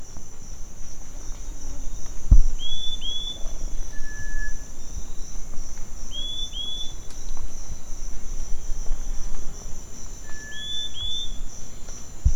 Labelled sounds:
Purple-throated Euphonia (Euphonia chlorotica)
- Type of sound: song
- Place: c30 km N of Guayaramerin, Beni, BO, Bolivia
- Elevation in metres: 150
- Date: 2005-10-15 06:43
- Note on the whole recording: Habitat: Short stature dry forest. Weather: Overcast. Perch height: 20m. Distance to observer: 20m. Id-ed by: Voice. Sex of main vocalizer: ?. Number vocalizing: 1